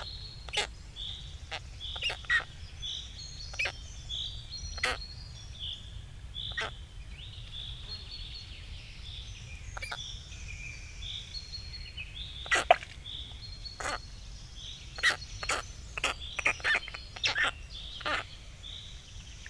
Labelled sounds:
Black Stork (Ciconia nigra)